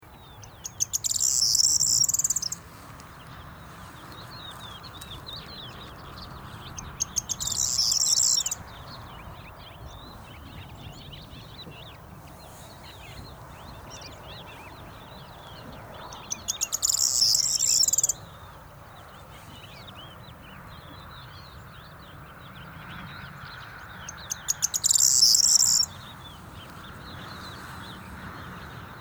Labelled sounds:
Corn Bunting (Emberiza calandra)
- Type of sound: song
- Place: Timoneda d'Alfés, Lleida, Catalonia, Spain
- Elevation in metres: 190
- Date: 2017-02-25 10:57